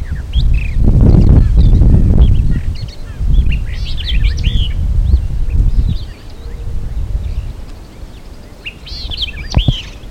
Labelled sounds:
White-eyed Vireo (Vireo griseus)
- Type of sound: song